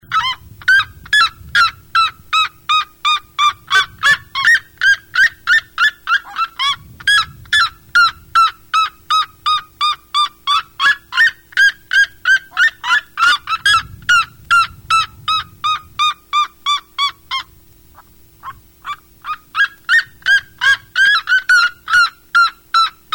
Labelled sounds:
Red-legged Seriema (Cariama cristata)
- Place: Tapira, Minas Gerais State, Brazil
- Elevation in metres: 1200
- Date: 2007-01-24 08:30